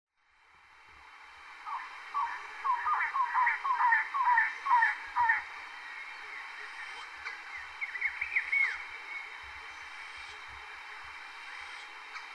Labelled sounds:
Elegant Trogon (Trogon elegans)
- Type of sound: song
- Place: Morazan, El Salvador
- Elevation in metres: 1400
- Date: 2014-03-29
- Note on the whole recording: Amplified recording. Recorded at Cerro Cacahuatique Natural Protected Area